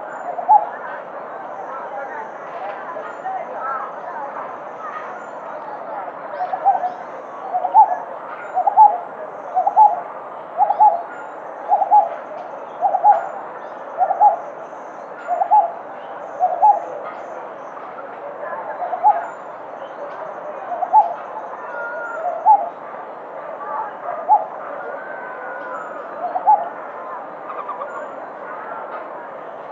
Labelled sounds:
Vinaceous Dove (Streptopelia vinacea)
- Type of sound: song